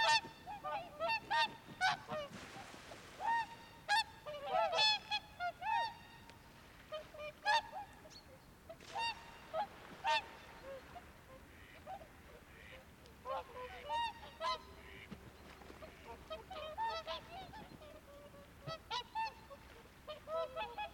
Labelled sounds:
Whooper Swan (Cygnus cygnus)
- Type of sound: call